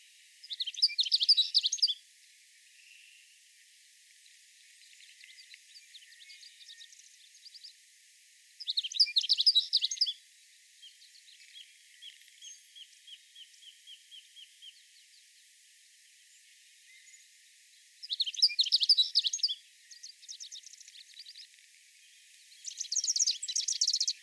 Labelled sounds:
Bell's Sparrow (Artemisiospiza belli)